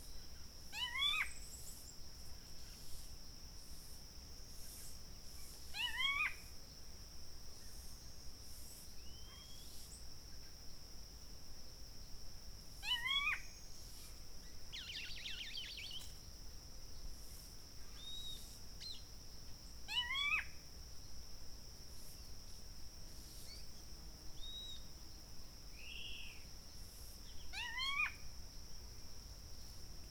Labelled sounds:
Spectacled Thrush (Turdus nudigenis)
- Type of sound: call